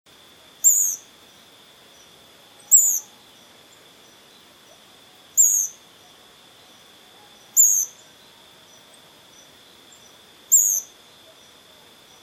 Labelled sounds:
Variegated Flycatcher (Empidonomus varius)
- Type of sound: song
- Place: Santa Rita do Novo Destino, Goiás, Chácara Jayrson, Brazil
- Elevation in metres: 500
- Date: 2017-11-25 08:25